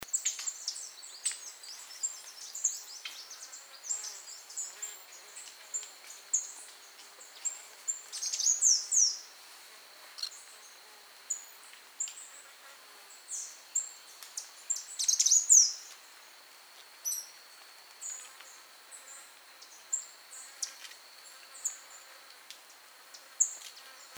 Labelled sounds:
Capped Conebill (Conirostrum albifrons)
- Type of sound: call, song
- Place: Peru Paty Trail, Carpish Mountains, Huanuco, Peru
- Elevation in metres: 2300
- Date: 2012-06-09 12:45